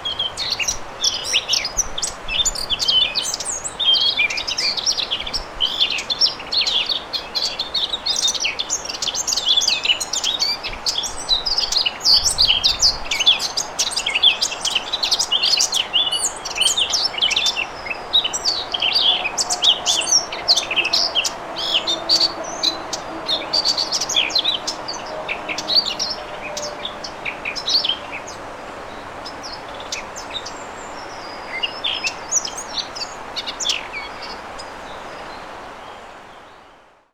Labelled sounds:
Eurasian Blackcap (Sylvia atricapilla)